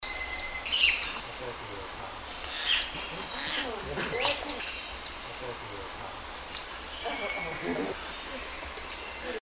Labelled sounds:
Vernal Hanging Parrot (Loriculus vernalis)
- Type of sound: flight call
- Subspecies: vernalis
- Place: Kaeng Krachan National Park, KM 26-29, Phetchaburi, Thailand
- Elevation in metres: 750
- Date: 2012-01-25